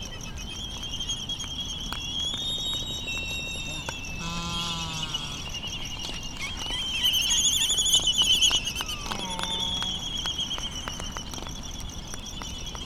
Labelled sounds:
Laysan Albatross (Phoebastria immutabilis)